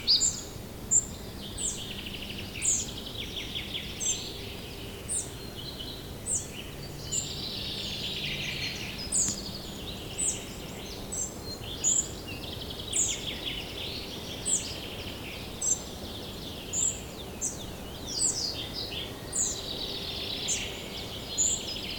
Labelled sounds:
Spotted Flycatcher (Muscicapa striata)
- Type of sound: song
- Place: Kalmthout, Antwerpen, Vlaanderen, Belgium
- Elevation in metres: 20
- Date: 2018-05-10 00:00